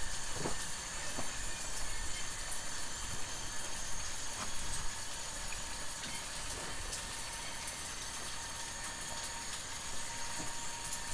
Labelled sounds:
Visayan Rhabdornis (Rhabdornis rabori)
- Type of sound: masl approx call